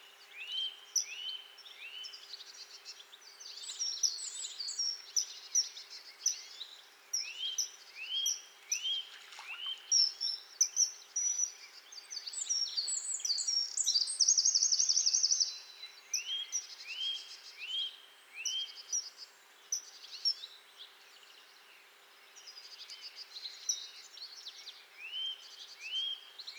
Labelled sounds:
Common Kingfisher (Alcedo atthis)
- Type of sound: song